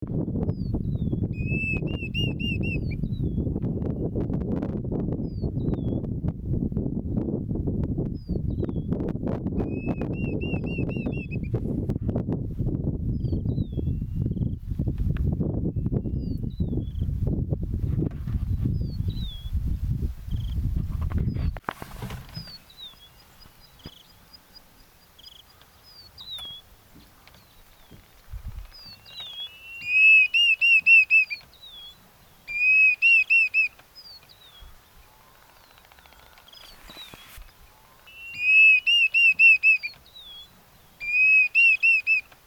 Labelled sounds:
Diederik Cuckoo (Chrysococcyx caprius)
- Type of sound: song
- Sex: male
- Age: adult
- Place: Wolfkop area, De Brug gate, Bloemfontein, South Africa
- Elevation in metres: 1400
- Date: 2023-01-29 08:00